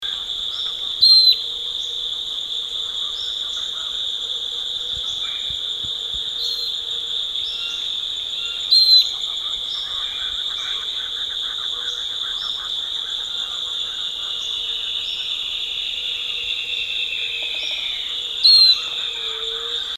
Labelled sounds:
Rufous Casiornis (Casiornis rufus)
- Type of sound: call
- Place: Quebrada Upaquihua, Peru
- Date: 2011-09-15